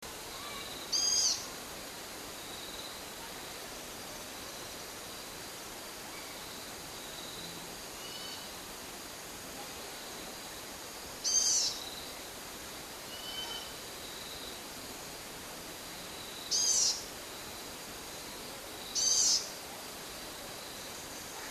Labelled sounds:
Souimanga Sunbird (Cinnyris sovimanga)
- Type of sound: call
- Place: Lac Le Carat, Ambatofotsy, 20kms South of Antananarivo, Madagascar
- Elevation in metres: 1270
- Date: 2012-01-24